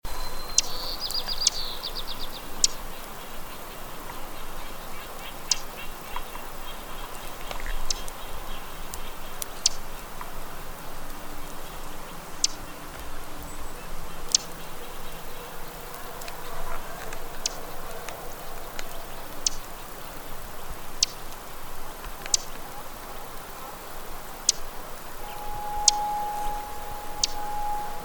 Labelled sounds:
Lincoln's Sparrow (Melospiza lincolnii)
- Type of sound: call
- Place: Rocky Point Bird Observatory, Metchosin, Vancouver Island, BC, Canada
- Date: 2012-09-03 10:28